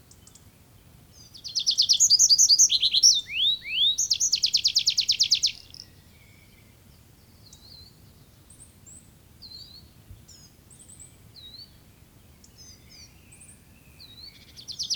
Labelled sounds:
Tree Pipit (Anthus trivialis)
- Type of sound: song